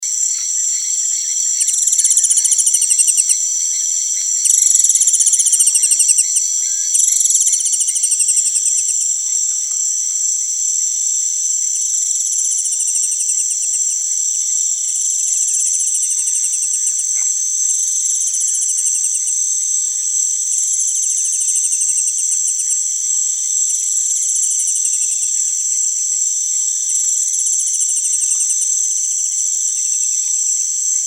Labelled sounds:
Green-tailed Goldenthroat (Polytmus theresiae)
- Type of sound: song
- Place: Jeberos, ca 3 km SE, Loreto dept., Peru
- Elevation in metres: 165
- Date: 2001-06-05 17:40
- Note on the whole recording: Natural song from countersinging males (not sure if they are the same as in the previous cut) perched in shrubs about 1-1.5m up in grassy field